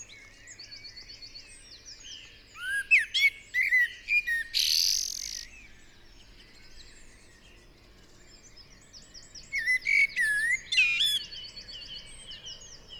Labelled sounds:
Common Blackbird (Turdus merula)
- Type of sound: song
- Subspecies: merula
- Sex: male
- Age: adult
- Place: Ryedale District (near Helperthorpe), North Yorkshire, England, United Kingdom
- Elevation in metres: 80
- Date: 2020-05-07 04:37
- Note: Blackbird song ... dpa 4060s in parabolic on tripod to MixPre3 ... not edited ... background noise